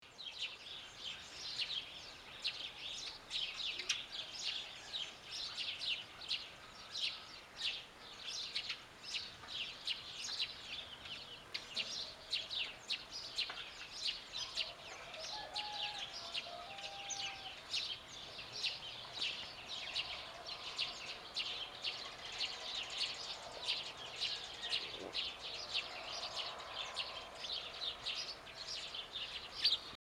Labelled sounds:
Eurasian Tree Sparrow (Passer montanus)
- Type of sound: song
- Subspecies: montanus
- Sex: male
- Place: Toky, Pidvolochys'kyi district, Ternopil's'ka oblast, Ukraine
- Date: 2019-04-18 18:22